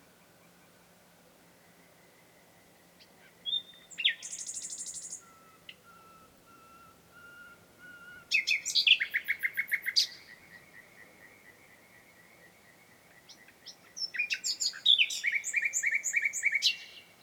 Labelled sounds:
Common Nightingale (Luscinia megarhynchos)
- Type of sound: song